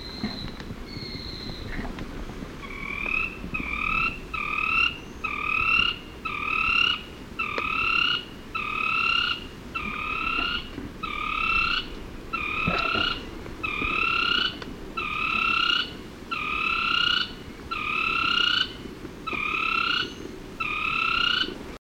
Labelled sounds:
Spillmann's Tapaculo (Scytalopus spillmanni)
- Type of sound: song